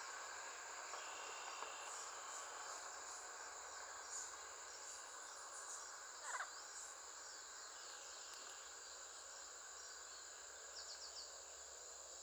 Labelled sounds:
Yellow-headed Amazon (Amazona oratrix)
- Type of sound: call